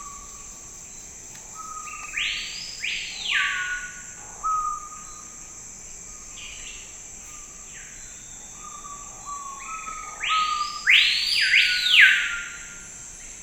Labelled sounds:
Screaming Piha (Lipaugus vociferans)
- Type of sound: song